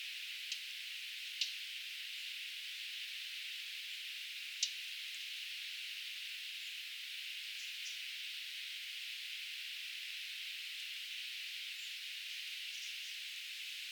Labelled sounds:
Lesser Whitethroat (Curruca curruca)
- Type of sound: call
- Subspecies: blythi
- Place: Baikal Ringing Station, Tankhoy, Irkutsk, Russian Federation
- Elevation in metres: 440
- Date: 2018-05-19 12:26